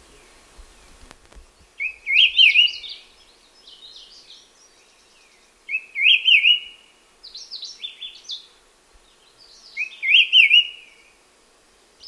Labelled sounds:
Elliot's Laughingthrush (Trochalopteron elliotii)
- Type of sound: song